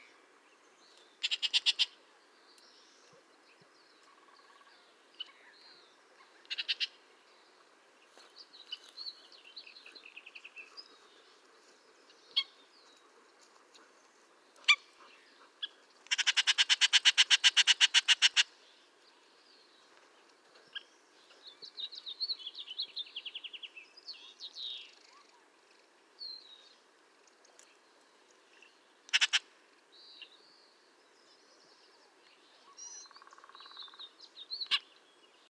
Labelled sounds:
Bullock's Oriole (Icterus bullockii)
- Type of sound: call